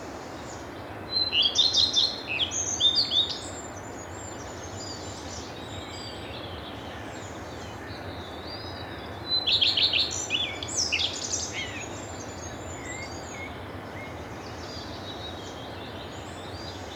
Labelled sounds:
Common Redstart (Phoenicurus phoenicurus)
- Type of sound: song